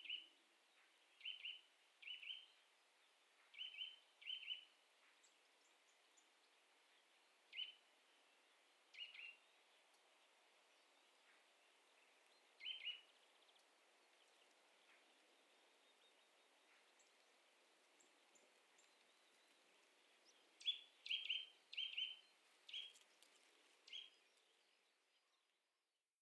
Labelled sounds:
Eurasian Nuthatch (Sitta europaea)